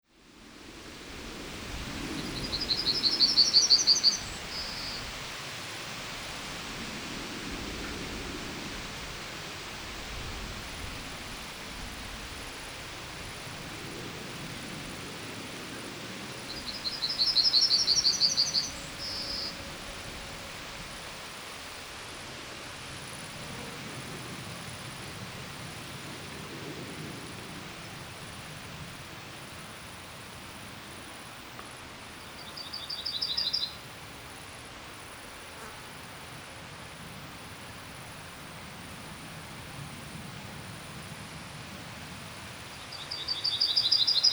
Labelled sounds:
Yellowhammer (Emberiza citrinella)
- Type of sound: song
- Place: Naturpark Stromberg-Heuchelberg, Baden-Württemberg, Germany
- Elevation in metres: 220
- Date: 2015-07-10
- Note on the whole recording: Dialect XlB. Edge of alder forest. Gusts of wind, early evening